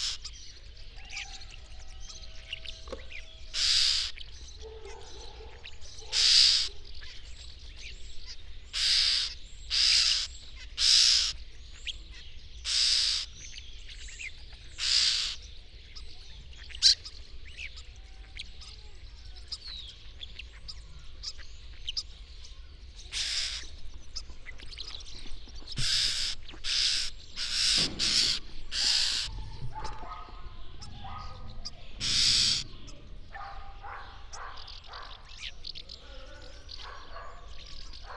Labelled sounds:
Rosy Starling (Pastor roseus)
- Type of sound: alarm call